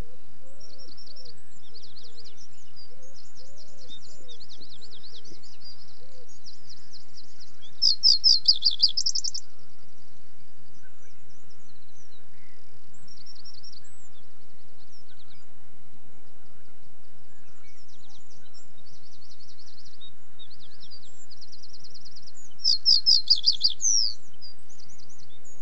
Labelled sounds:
Common Reed Bunting (Emberiza schoeniclus)
- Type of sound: song